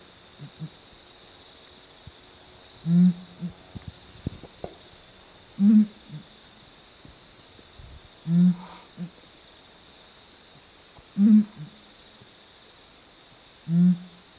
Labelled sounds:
Pel's Fishing Owl (Scotopelia peli)
- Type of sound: duet
- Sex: female, male
- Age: adult
- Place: Blouberg Local Municipality (near Tokio), Central, Limpopo, South Africa
- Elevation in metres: 650
- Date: 2021-05-18 22:00
- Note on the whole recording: A pair calling and duetting for several hours on consecutive nights